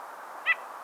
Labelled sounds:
White-breasted Nuthatch (Sitta carolinensis)
- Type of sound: song
- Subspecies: nelsoni
- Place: Main St & Spruce St (near Louisville), Boulder County, Colorado, United States
- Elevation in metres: 1600
- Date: 2016-10-09 07:38
- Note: This is a cut from XC337748. Although this note resembles the call note of nominate carolinensis, it is better thought of as an isolated song element (from subspecies nelsoni). See comments under XC337748